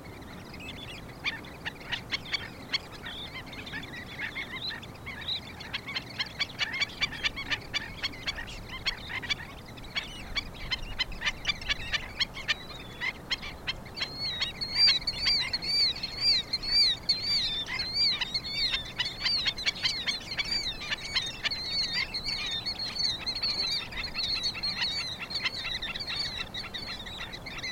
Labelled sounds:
Killdeer (Charadrius vociferus)
- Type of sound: call